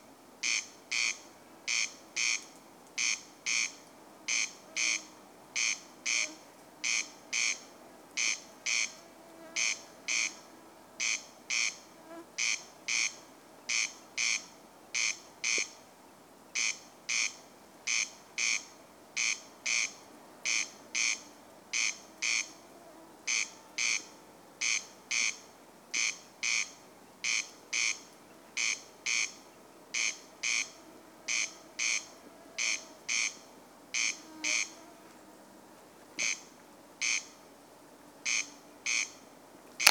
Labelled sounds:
Corn Crake (Crex crex)
- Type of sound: song